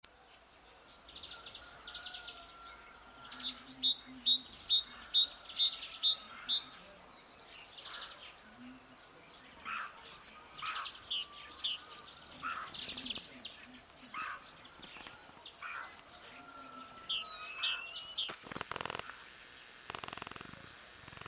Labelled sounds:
Great Tit (Parus major)
- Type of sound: song
- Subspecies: major
- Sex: male
- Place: Toky, Pidvolochys'kyi district, Ternopil's'ka oblast, Ukraine
- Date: 2019-04-14 07:04